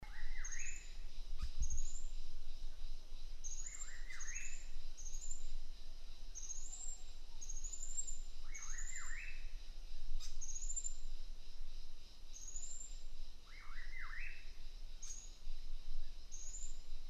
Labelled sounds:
Black-throated Sunbird (Aethopyga saturata)
- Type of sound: call
- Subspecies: wrayi
- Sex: male
- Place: Fraser's Hill, Pahang, Malaysia
- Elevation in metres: 1200
- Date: 2011-06-11 08:45